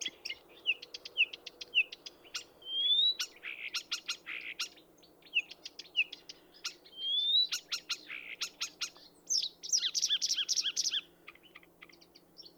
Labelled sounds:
Blyth's Reed Warbler (Acrocephalus dumetorum)
- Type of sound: song